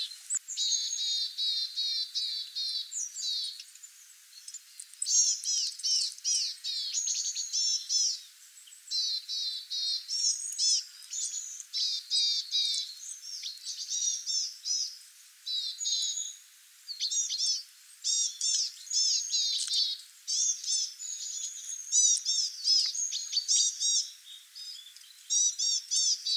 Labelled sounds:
Willow Tit (Poecile montanus)
- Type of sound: call